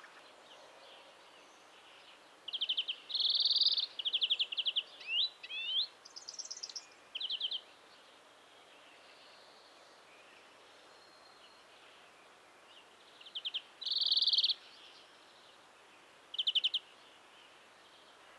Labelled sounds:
European Greenfinch (Chloris chloris)
- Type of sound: song